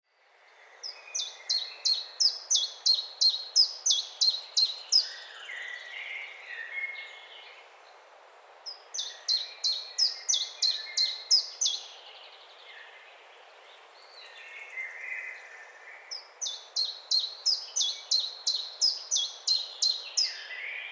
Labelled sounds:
Common Chiffchaff (Phylloscopus collybita)
- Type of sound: song
- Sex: male
- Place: Gmina Iłowo-Osada (near Iłowo-Osada), Działdowo County, Warmian-Masurian Voivodeship, Poland
- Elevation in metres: 150
- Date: 2015-05-19 10:30